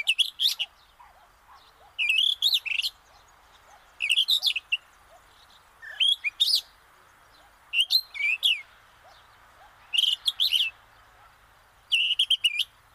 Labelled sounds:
Rufous-tailed Scrub Robin (Cercotrichas galactotes)
- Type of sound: song